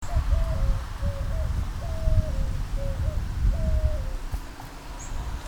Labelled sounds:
White-winged Dove (Zenaida asiatica)
- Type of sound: song
- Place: Sugar Land, Fort Bend County, Texas, United States
- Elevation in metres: 20
- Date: 2015-03-25 18:01
- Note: One single individual singing its soft drawn-out calls that sound like laments while perched on branch or a tree in the corner of the block